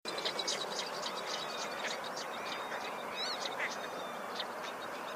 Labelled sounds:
Northern Shoveler (Spatula clypeata)
- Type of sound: call
- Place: Eempolder, Netherlands
- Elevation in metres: 0
- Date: 2010-04-17 12:00
- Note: Flight call of male on breeding grounds